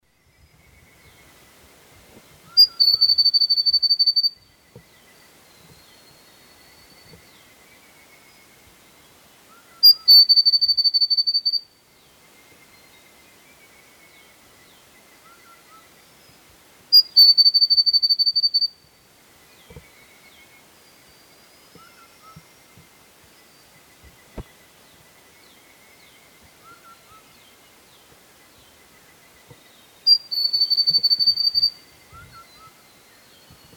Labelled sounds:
Grey-throated Babbler (Stachyris nigriceps)
- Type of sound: song
- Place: Watertank Trail, Tam Dao, Vietnam
- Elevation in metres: 0
- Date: 2013-03-08 00:00